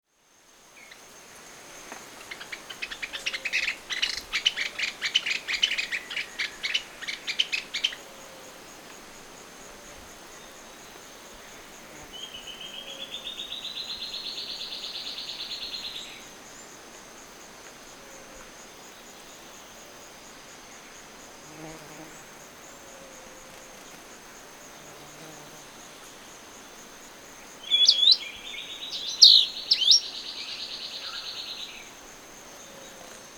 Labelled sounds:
Yellow Tyrannulet (Capsiempis flaveola)
- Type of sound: song
- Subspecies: cerula
- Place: Ouanary aircraft and digue, French Guiana
- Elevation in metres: 2
- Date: 2010-03-11
- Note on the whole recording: a very rare bird in French Guiana ; this recording is the first one for French Guiana